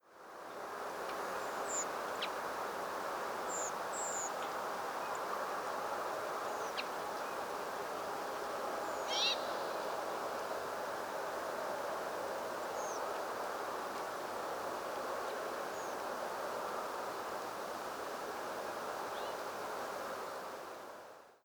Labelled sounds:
Brambling (Fringilla montifringilla)
- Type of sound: nocturnal flight call
- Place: Tarnos, Landes, Nouvelle-Aquitaine, France
- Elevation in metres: 40
- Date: 2021-11-06 05:36